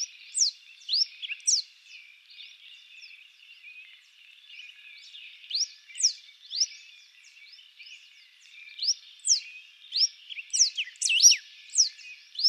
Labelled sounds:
Blue-and-yellow Tanager (Rauenia bonariensis)
- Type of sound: dawn song